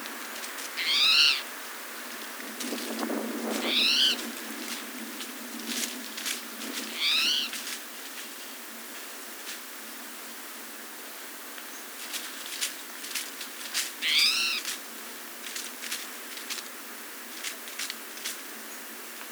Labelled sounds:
Spotted Towhee (Pipilo maculatus)
- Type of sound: call